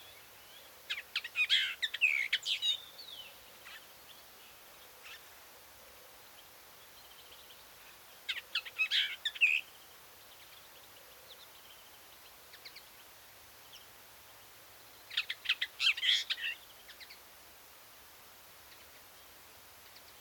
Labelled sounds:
Common Linnet (Linaria cannabina)
- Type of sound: song
- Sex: male
- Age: adult
- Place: Córdoba (near Santa Cruz), Córdoba, Andalucía, Spain
- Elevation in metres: 280
- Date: 2022-07-06
- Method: in the hand